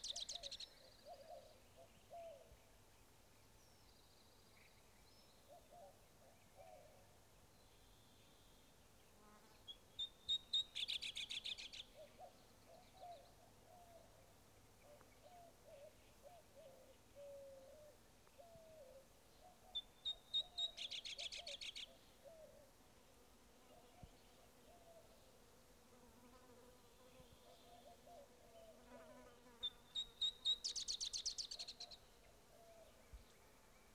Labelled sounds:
Abert's Towhee (Melozone aberti)
- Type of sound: song